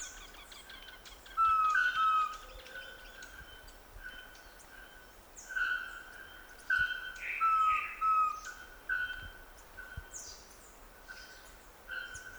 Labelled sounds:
East Brazilian Pygmy Owl (Glaucidium minutissimum)
- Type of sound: call